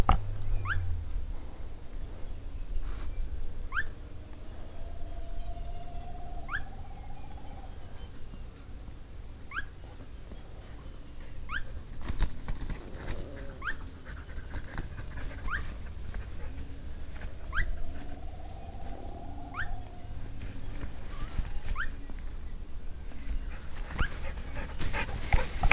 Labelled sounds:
Blackish Tapaculo (Scytalopus latrans)
- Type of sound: song
- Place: Manantial track, Cerro Blanco Reserve, 8km WSW Otavalo, Imbabura Province, Ecuador
- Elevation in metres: 3200
- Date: 2016-12-01 07:15